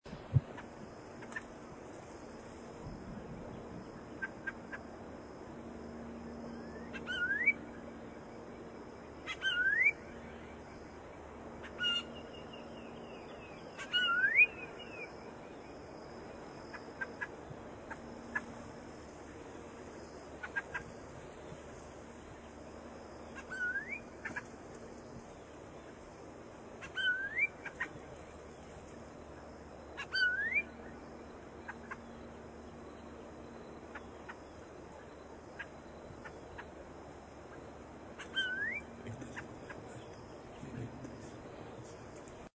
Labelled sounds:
Rufous-bellied Thrush (Turdus rufiventris)
- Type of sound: call
- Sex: female, male
- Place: Carlos Pellegrini, Corrientes, Argentina
- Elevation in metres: 70
- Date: 1999-09-27 18:30
- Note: Calls of a thrush of unknown sex in dense woodland